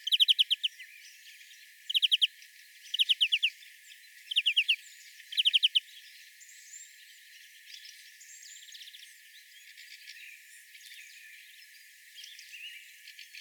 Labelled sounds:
European Greenfinch (Chloris chloris)
- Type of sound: call